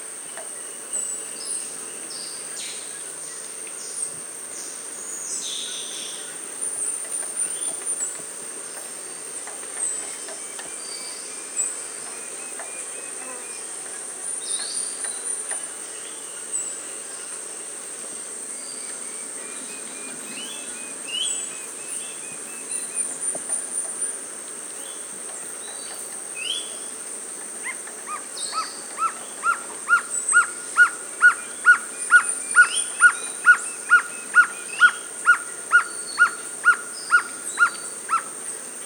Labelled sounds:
Amazonian Trogon (Trogon ramonianus)
- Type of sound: song